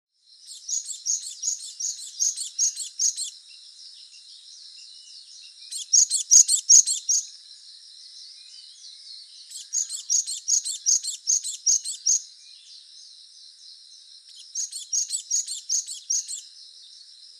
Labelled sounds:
Japanese Tit (Parus minor)
- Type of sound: song
- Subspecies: nigriloris
- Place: Banna Park, Ishigaki-jima, Japan
- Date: 2015-05-27 5:30